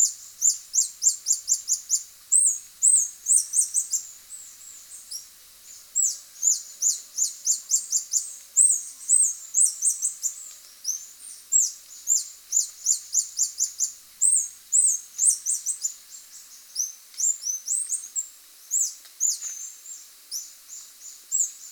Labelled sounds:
Reddish Hermit (Phaethornis ruber)
- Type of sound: song